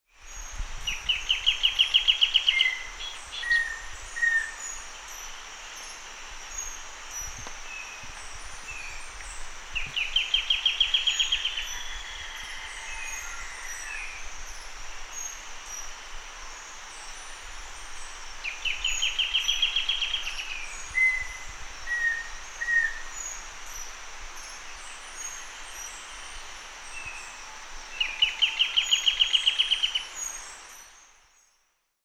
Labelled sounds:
Dusky Antbird (Cercomacroides tyrannina)
- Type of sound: song
- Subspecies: hoffmanni
- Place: Hotel Villa Lapas, Tárcoles, Puntarenas, Costa Rica
- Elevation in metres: 50
- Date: 2018-07-21 05:32
- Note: Habitat: older secondary forest with open understory near river